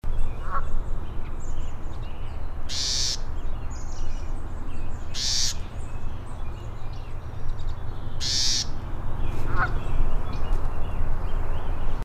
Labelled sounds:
Bewick's Wren (Thryomanes bewickii)
- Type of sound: call
- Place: Swan Lake, Victoria, Vancouver Island, BC, Canada
- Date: 2013-03-24 08:31